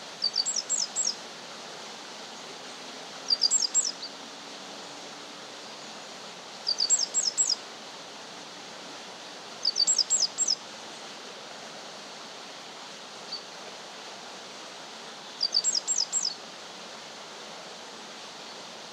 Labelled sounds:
Great Tit (Parus major)
- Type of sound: song